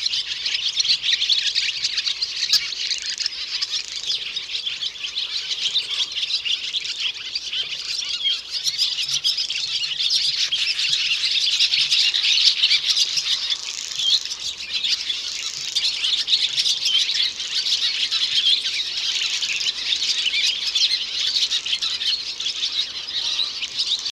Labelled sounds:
Barn Swallow (Hirundo rustica)